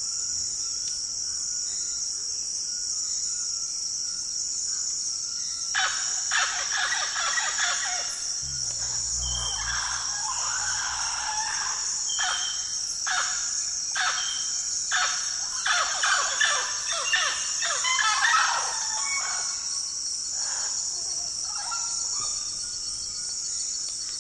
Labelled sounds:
Southern Mealy Amazon (Amazona farinosa)